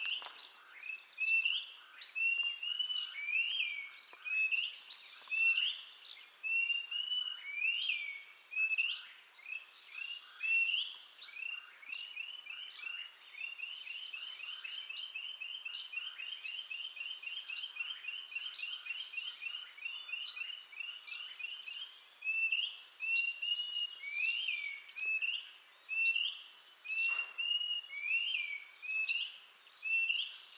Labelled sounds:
Greater Pewee (Contopus pertinax)
- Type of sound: dawn song